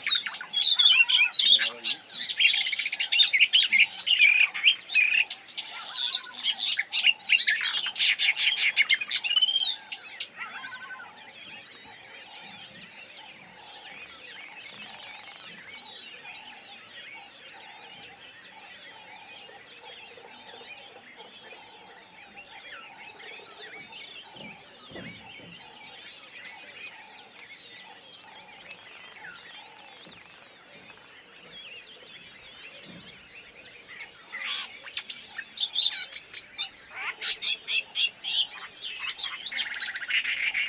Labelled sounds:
Mocking Cliff Chat (Thamnolaea cinnamomeiventris)
- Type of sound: song